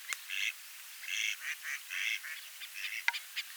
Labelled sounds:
Mexican Duck (Anas diazi)
- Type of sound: call, flight call
- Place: Tláhuac, Mexico City, Mexico
- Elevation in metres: 2200
- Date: 2020-08-19 08:30